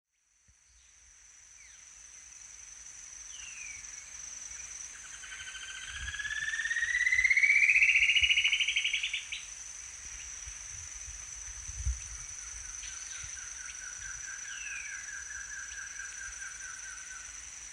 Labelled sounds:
Striped Woodcreeper (Xiphorhynchus obsoletus)
- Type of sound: song
- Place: Peru Madre Selva, Loreto, Peru
- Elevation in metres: 100